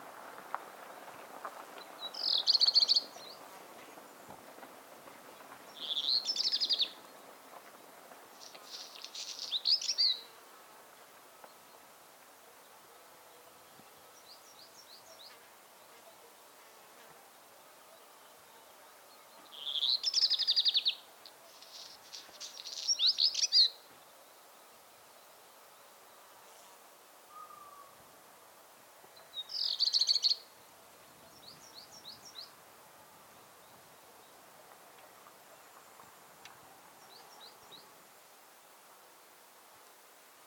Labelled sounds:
Black Redstart (Phoenicurus ochruros)
- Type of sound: song